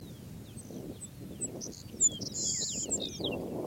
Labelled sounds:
Savannah Sparrow (Passerculus sandwichensis)
- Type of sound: song
- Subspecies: wetmorei
- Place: Todos Santos Cuchumatán, Huehuetenango, Guatemala
- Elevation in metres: 3700
- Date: 2016-06-03 11:30
- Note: Voucher recording for: Eisermann, K., C. Avendaño & E. Matías (2017) Nesting evidence, density and vocalisations in a resident population of Savannah Sparrow Passerculus sandwichensis wetmorei in Guatemala. Bulletin of the British Ornithologists' Club 137: 37-45. Original full-length recording with sample rate 96 kHz available from the author